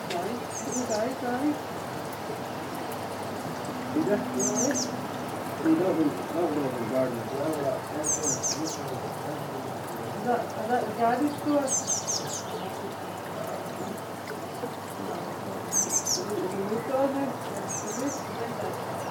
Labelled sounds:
Eurasian Blue Tit (Cyanistes caeruleus)
- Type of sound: flight call
- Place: Home, Highland Council, Scotland, United Kingdom
- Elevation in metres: 70
- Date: 2020-06-06 13:30